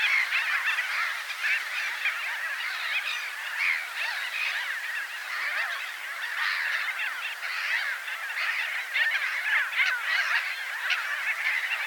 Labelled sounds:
Gull-billed Tern (Gelochelidon nilotica)
- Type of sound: flight call